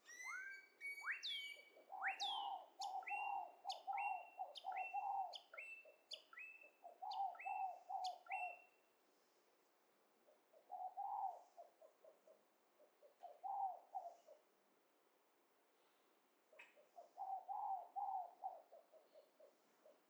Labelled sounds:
Inca Dove (Columbina inca)
- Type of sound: call